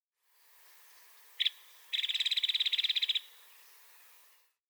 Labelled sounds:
Nuttall's Woodpecker (Dryobates nuttallii)
- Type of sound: call
- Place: San Diego, San Diego County, California, United States
- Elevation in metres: 10
- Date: 2012-11-22 09:15